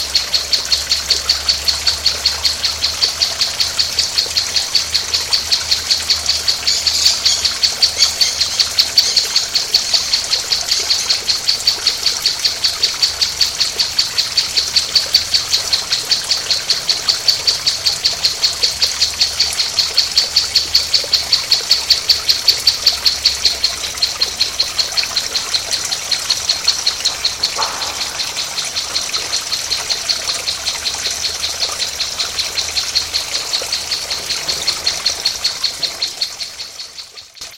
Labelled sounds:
Mouse-colored Tapaculo (Scytalopus speluncae)
- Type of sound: song